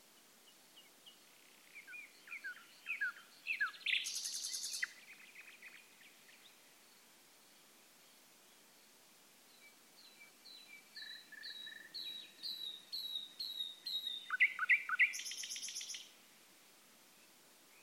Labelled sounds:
Common Nightingale (Luscinia megarhynchos)
- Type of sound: song